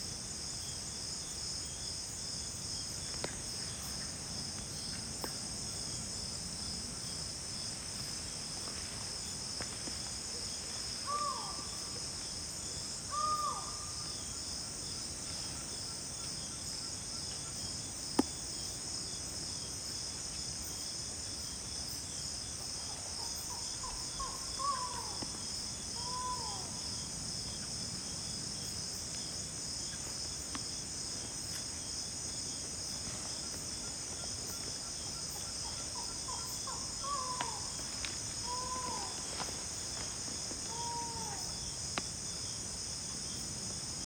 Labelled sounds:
Collared Forest Falcon (Micrastur semitorquatus)
- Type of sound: song